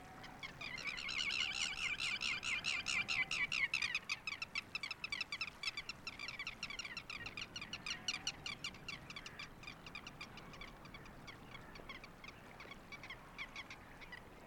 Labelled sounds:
Red-wattled Lapwing (Vanellus indicus)
- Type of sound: call
- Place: Quriyat, Muscat Governorate, Oman
- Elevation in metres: 10
- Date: 2019-11-12 11:00
- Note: Unedited recording, 10 birds on ground. ME66 + ZOOM H5N